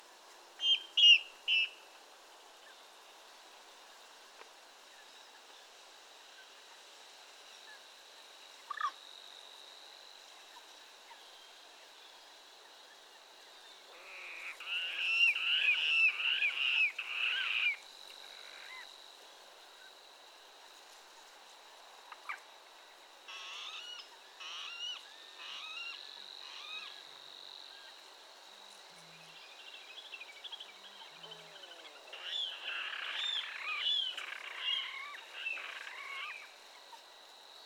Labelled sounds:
Water Rail (Rallus aquaticus)
- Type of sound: call
- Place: Observatoire de la Réserve Naturelle de l'Estuaire de la Seine (near Gonfreville-l'Orcher), Seine-Maritime, Normandie, France
- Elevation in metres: 10
- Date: 2022-04-25 21:00